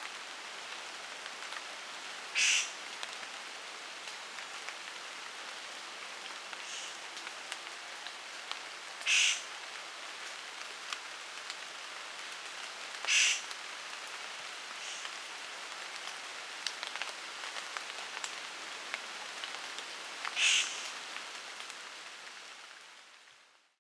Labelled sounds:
Penan Bulbul (Alophoixus ruficrissus)
- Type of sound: call